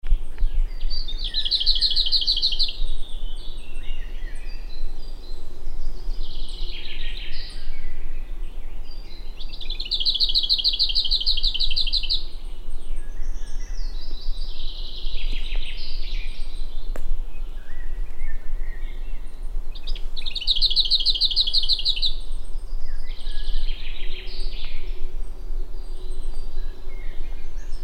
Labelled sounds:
Lesser Whitethroat (Curruca curruca)
- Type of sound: song
- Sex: male
- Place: Noteć Forest (near Chlebowo), Wielkopolskie Voivodeship, Poland
- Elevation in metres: 70
- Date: 2013-06-15 06:30
- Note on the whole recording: Temperate coniferous forest